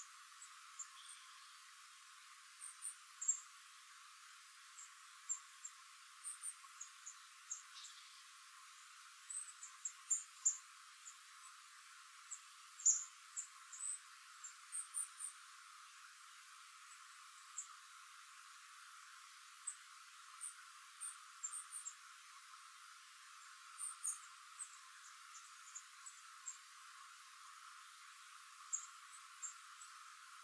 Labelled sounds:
Long-tailed Tit (Aegithalos caudatus)
- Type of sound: call